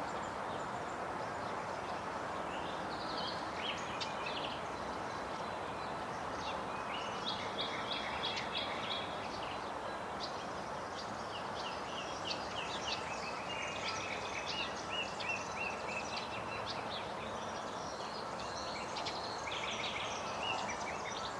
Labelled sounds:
Eurasian Tree Sparrow (Passer montanus)